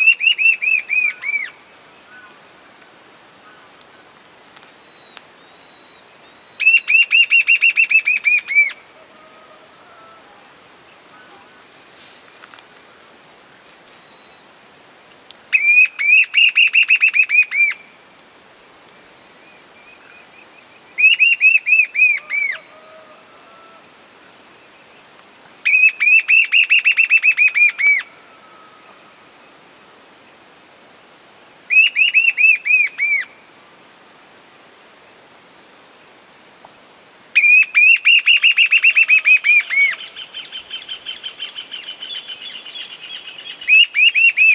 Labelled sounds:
Narrow-billed Woodcreeper (Lepidocolaptes angustirostris)
- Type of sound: song